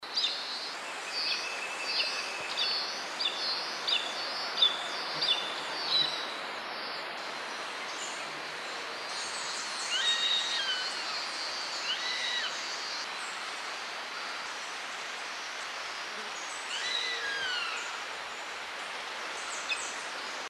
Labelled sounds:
Zone-tailed Hawk (Buteo albonotatus)
- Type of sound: call, song
- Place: Estação Ecológica de Murici, Murici, Alagoas, Brazil
- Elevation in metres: 540
- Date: 2002-10-11 10:50
- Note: DCB 429-11